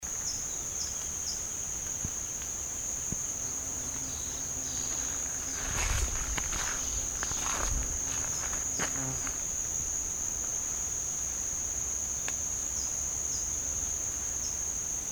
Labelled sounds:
Sapphire-throated Hummingbird (Chrysuronia coeruleogularis)
- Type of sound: song
- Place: Coloso, Sucre, Montes de Maria, Colombia
- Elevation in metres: 300
- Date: 2011-08-08 08:00